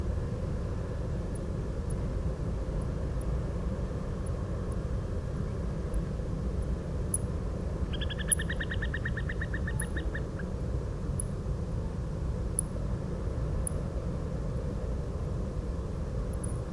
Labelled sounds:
Common Cuckoo (Cuculus canorus)
- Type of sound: nocturnal flight call
- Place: Devesa de L'Albufera, Valencia, Spain
- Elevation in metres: 0
- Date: 2024-04-02 00:30